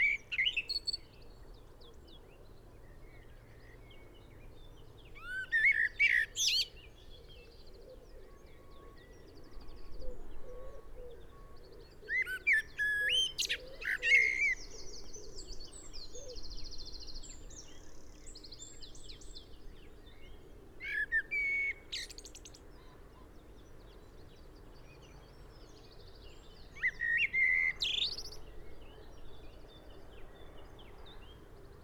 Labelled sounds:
Common Blackbird (Turdus merula)
- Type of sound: song